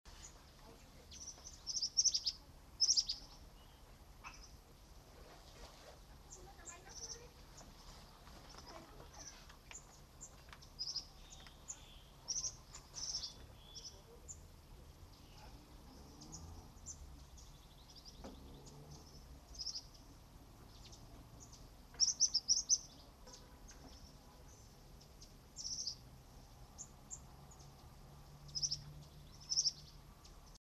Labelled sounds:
Bar-winged Flycatcher-shrike (Hemipus picatus)
- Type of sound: call, song
- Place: sattal uttrakhand, India
- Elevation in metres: 1300
- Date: 2017-01-02 11:49